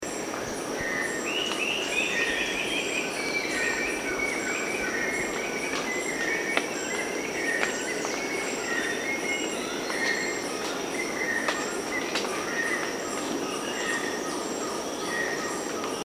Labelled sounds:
Brown-banded Puffbird (Notharchus ordii)
- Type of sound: song
- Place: Novo Progresso, State of Pará, Brazil
- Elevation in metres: 260
- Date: 2019-06-18 06:30